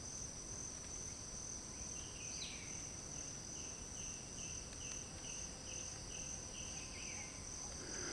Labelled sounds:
Bamboo Antshrike (Cymbilaimus sanctaemariae)
- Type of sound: song
- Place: Feijó, Acre - Gleba Afluente, Brazil
- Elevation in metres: 220
- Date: 2017-08-14 09:45